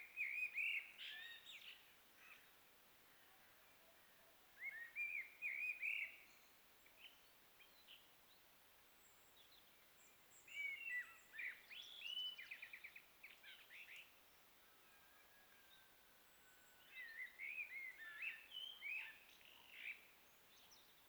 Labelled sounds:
Common Blackbird (Turdus merula)